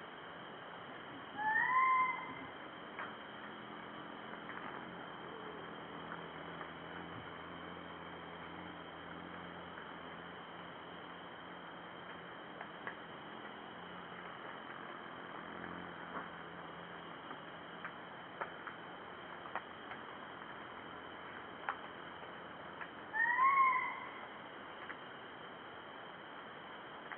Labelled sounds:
Mottled Owl (Strix virgata)
- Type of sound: call